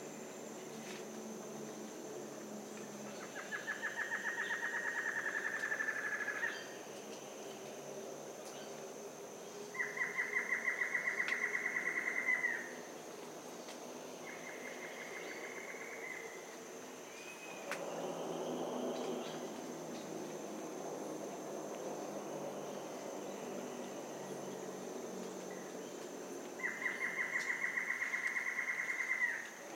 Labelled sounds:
Black-hooded Antshrike (Thamnophilus bridgesi)
- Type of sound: song